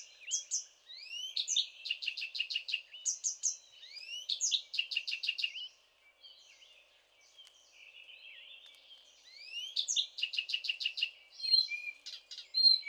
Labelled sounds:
Blyth's Reed Warbler (Acrocephalus dumetorum)
- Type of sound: song